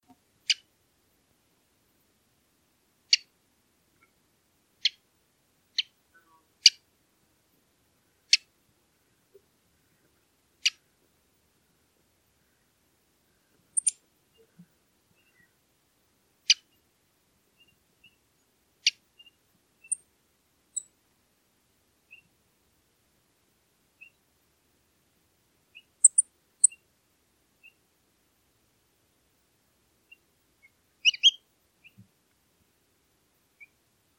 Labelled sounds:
Patagonian Yellow Finch (Sicalis lebruni)
- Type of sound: call
- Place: Porvenir, Tierra del Fuego, XII Region, Chile
- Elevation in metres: 20
- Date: 2015-04-15 08:30
- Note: three call types